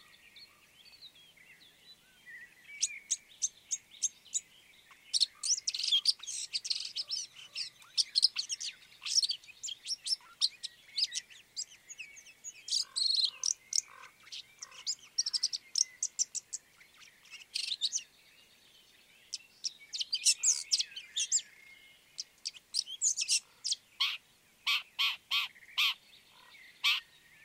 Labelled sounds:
Red-backed Shrike (Lanius collurio)